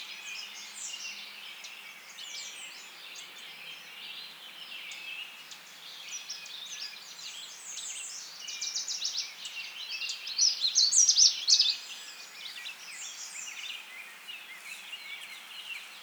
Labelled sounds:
Canada Warbler (Cardellina canadensis)